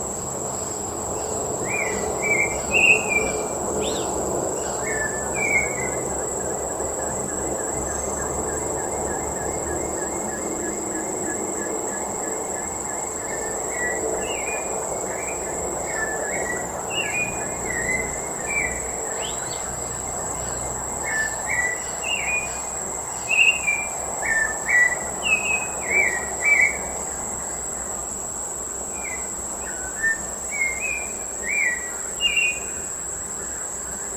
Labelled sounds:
Hauxwell's Thrush (Turdus hauxwelli)
- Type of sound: song